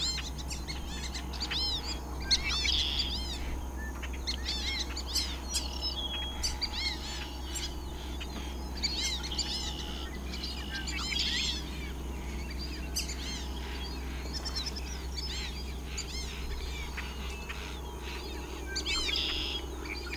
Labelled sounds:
Fulvous Whistling Duck (Dendrocygna bicolor)
- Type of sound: call
- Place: Chalkley Road, Cameron Parish, Louisiana, United States
- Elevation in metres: 0
- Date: 2016-05-14 18:00